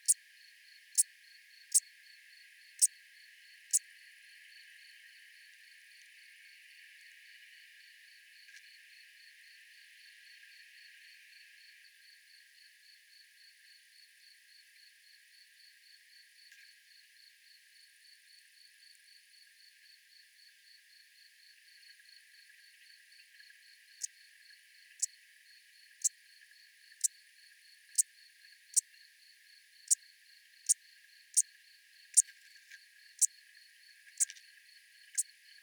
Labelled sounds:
Schmidt's Marbled Bush-cricket (Eupholidoptera schmidti)
- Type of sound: calling song